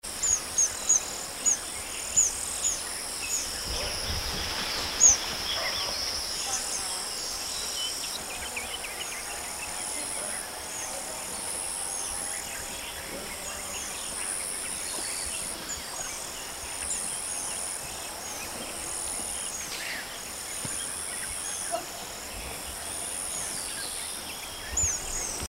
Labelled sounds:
Black-crowned Waxbill (Estrilda nonnula)
- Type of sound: call
- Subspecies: nonnula
- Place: Kilum Ijim Protected Area, Lake Oku, Cameroon
- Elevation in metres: 2300
- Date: 2012-04-04
- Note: Several birds next to the start of the trail down to the lake in grassy verge vegitation